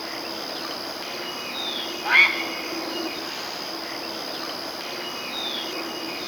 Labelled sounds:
Grey Heron (Ardea cinerea)
- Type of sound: flight call
- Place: Shreenagar Rural, Bharatpur, Rajasthan, India
- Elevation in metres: 180
- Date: 1986-02-15 17:45
- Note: Two flying over inundated forest part near eastern boundary wall